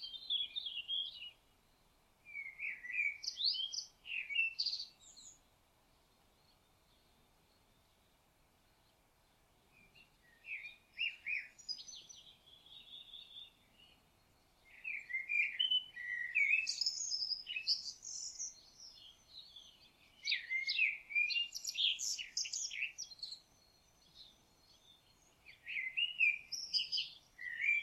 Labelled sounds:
Common Blackbird (Turdus merula)
- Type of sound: song